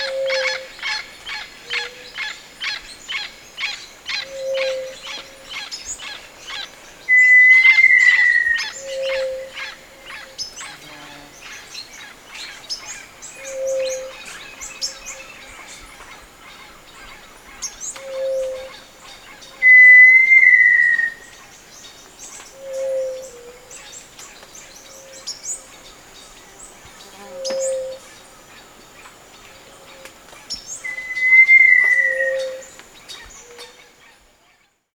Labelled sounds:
Little Tinamou (Crypturellus soui)
- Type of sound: Song